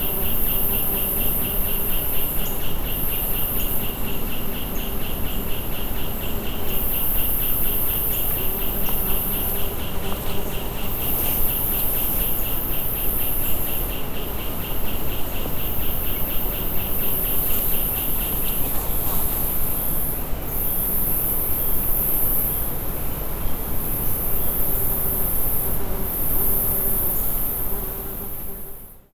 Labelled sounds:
Magdalena Tapaculo (Scytalopus rodriguezi)
- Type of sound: song